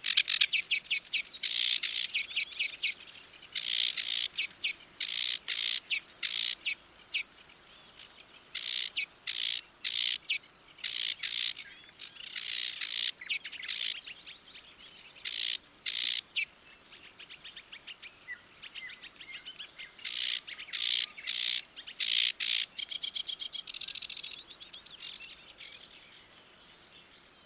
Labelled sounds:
Sedge Warbler (Acrocephalus schoenobaenus)
- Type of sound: song